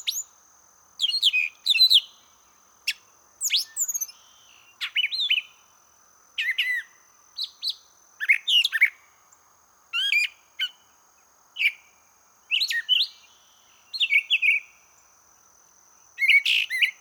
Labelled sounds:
Brown Thrasher (Toxostoma rufum)
- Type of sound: song